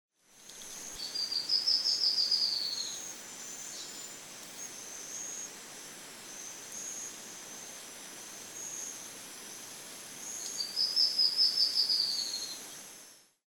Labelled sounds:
Dot-winged Antwren (Microrhopias quixensis)
- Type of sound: song
- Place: Laguna Lachuá National Park, Alta Verapaz, Guatemala
- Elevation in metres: 200
- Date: 2008-09-20